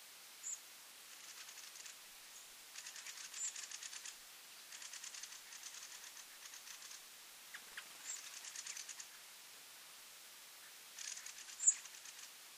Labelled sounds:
Mistle Thrush (Turdus viscivorus)